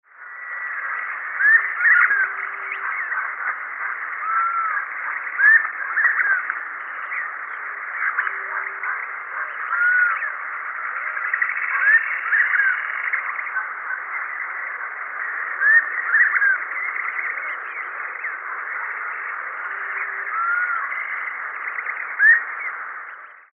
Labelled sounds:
Swainson's Flycatcher (Myiarchus swainsoni)
- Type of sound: song
- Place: Otamendi, Campana, Buenos Aires, Argentina
- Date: 2001-11-22